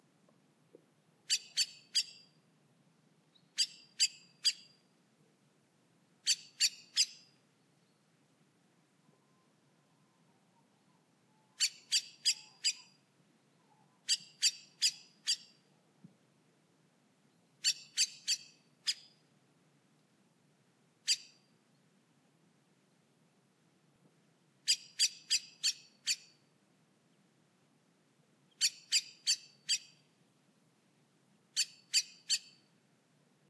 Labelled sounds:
Common Blackbird (Turdus merula)
- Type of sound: call
- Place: Premsdorf (near Tauche), Brandenburg, Germany
- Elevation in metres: 70
- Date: 2021-10-02 06:31